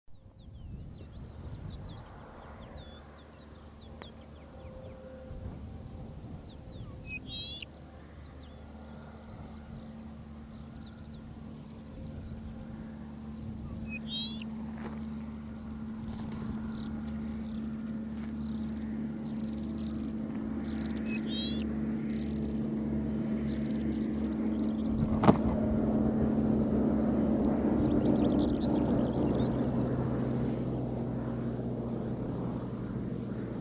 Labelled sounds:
Dupont's Lark (Chersophilus duponti)
- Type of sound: song, subsong
- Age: adult
- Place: Hassi Bahbah, Hassi Bahbah, Djelfa Province, Algeria
- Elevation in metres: 900
- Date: 2014-05-13 18:30
- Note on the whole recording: steppe, sound slightly amplified Bird is on the ground and hides without flying no picture